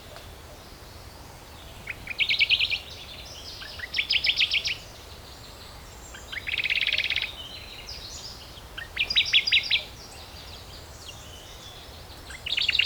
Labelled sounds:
Radde's Warbler (Phylloscopus schwarzi)
- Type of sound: song